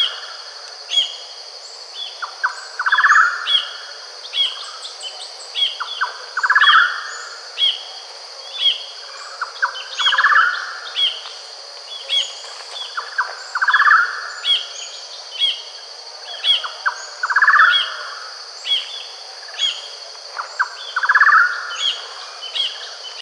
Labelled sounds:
Cinereous Bulbul (Hemixos cinereus)
- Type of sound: call